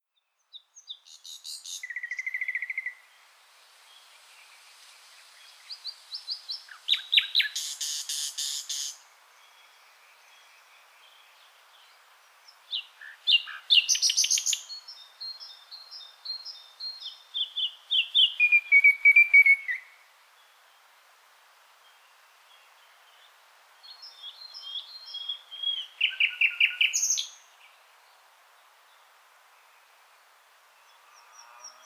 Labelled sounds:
Common Nightingale (Luscinia megarhynchos)
- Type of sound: song
- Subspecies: golzii
- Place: Ashen grove, Almaty province, Kazakhstan
- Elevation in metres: 700
- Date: 2011-05-07 07:00
- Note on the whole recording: fast-flowing river on background